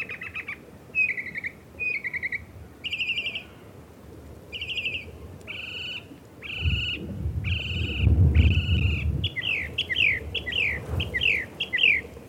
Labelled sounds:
Northern Mockingbird (Mimus polyglottos)
- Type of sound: song